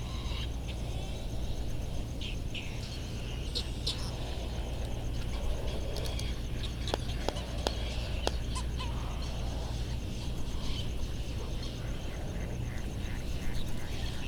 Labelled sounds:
Bonin Petrel (Pterodroma hypoleuca)